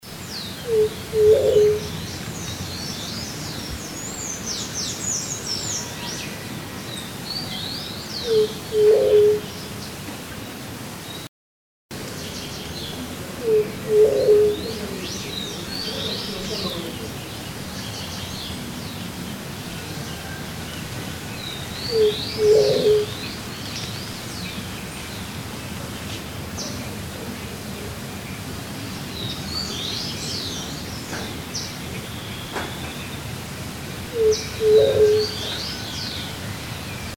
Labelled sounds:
White-tipped Dove (Leptotila verreauxi)
- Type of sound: song
- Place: Salta: Vaqueros, 12 km N Salta, Argentina
- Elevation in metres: 1300
- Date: 2012-11-05 06:50
- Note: Seen just after giving same song next day. Garden tree